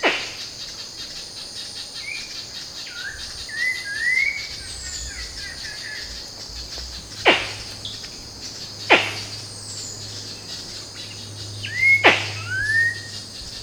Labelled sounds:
Tanzanian Illadopsis (Illadopsis distans)
- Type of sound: song